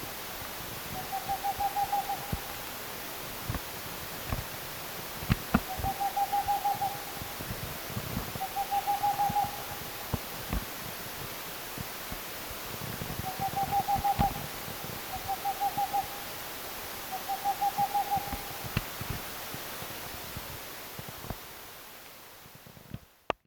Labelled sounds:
Boreal Owl (Aegolius funereus)
- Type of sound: song